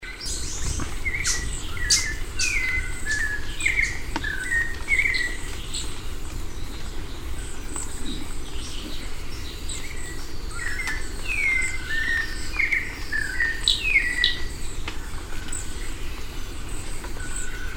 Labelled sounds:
White-necked Thrush (Turdus albicollis)